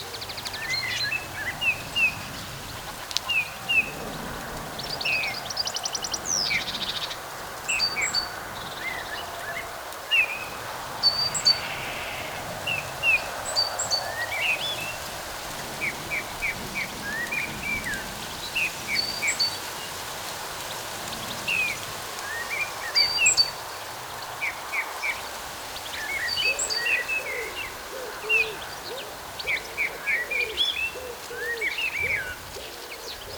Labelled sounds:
Eurasian Bullfinch (Pyrrhula pyrrhula)
- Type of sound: song